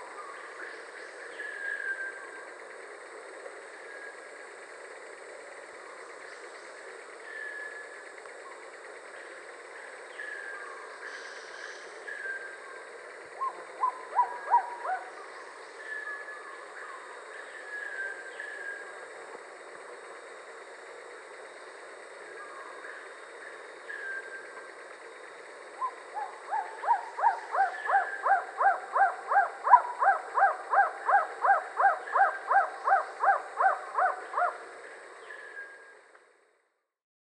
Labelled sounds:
Black-tailed Trogon (Trogon melanurus)
- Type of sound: song